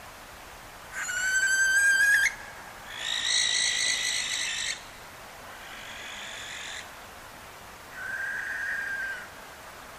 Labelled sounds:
Western Barn Owl (Tyto alba)
- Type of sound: call
- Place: Coutances, Manche, Normandie, France
- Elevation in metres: 40
- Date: 2021-05-05 23:30